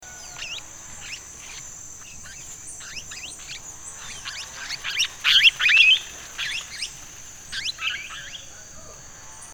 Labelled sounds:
Orange-cheeked Parrot (Pyrilia barrabandi)
- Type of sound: call
- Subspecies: barrabandi
- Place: Mitu, Vaupes, Colombia
- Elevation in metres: 190
- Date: 2011-06-13 06:55